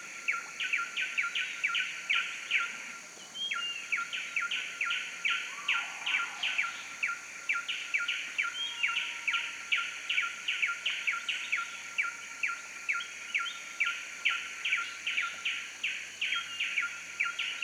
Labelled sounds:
Pin-striped Tit-Babbler (Mixornis gularis)
- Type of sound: song